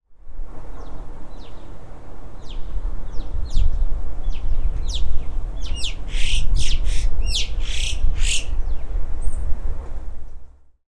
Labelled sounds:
Alpine Chough (Pyrrhocorax graculus)
- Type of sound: call
- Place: Gimillan, near Cogne, Valle d'Aosta, Italy
- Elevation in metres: 1800
- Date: 2021-04-12 16:00
- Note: Recorded using Song Meter SM4